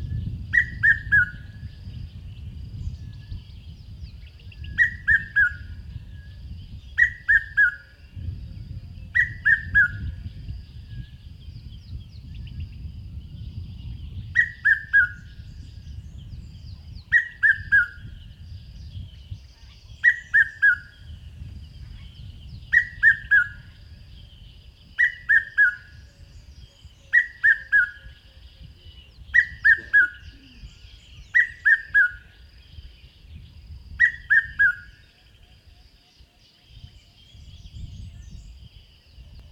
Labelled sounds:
Red-chested Cuckoo (Cuculus solitarius)